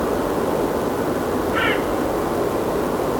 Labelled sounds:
Grey Heron (Ardea cinerea)
- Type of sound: nocturnal flight call
- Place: Uppsala, Uppsala, Uppsala län, Sweden
- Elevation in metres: 30
- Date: 2022-03-02 18:05
- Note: Nocmig from balcony in the suburbs. Could be local bird moving from feeding location to night location. Telinga parabolic. Normalize to -3dB and highpass filter 300dB